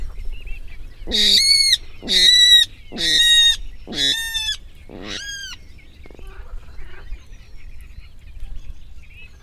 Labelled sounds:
Water Rail (Rallus aquaticus)
- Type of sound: call
- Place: Jakubovské rybníky, Slovakia
- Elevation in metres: 146
- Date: 2012-05-12 6:08